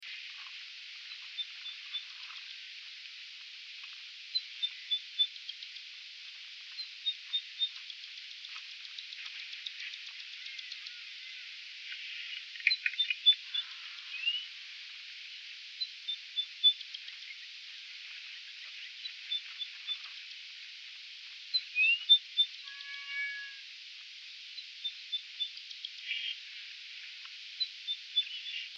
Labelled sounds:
Cloud Cisticola (Cisticola textrix)
- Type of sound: song
- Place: Heidelberg, Sedibeng, Gauteng, South Africa
- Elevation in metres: 1600
- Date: 2018-12-23 10:52